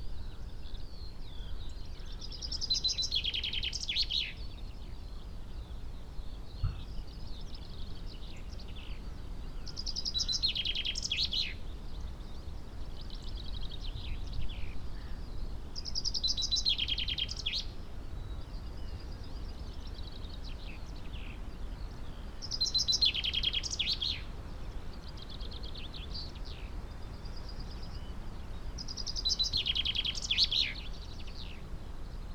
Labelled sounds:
Common Chaffinch (Fringilla coelebs)
- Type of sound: song